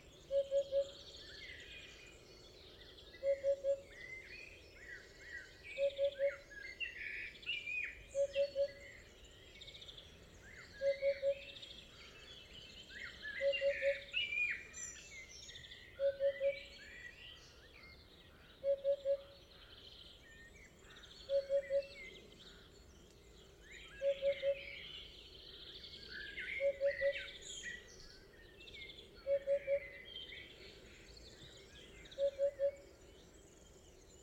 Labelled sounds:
Eurasian Hoopoe (Upupa epops)
- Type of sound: song